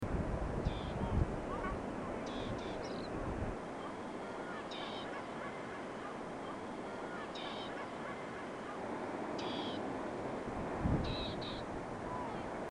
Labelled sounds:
Dartford Warbler (Curruca undata)
- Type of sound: call
- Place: Montaña Clara, Lanzarote, Las Palmas, Canary Islands, Spain
- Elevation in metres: 200
- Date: 2020-02-04 07:00